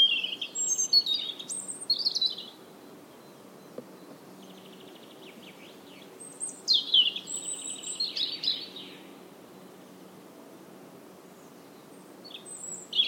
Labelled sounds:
European Robin (Erithacus rubecula)
- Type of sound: song